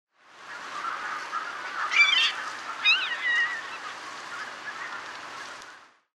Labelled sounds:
Franklin's Gull (Leucophaeus pipixcan)
- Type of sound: call
- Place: Coastal area near Valparaiso, V Región, Chile
- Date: 2018-12-08 15:00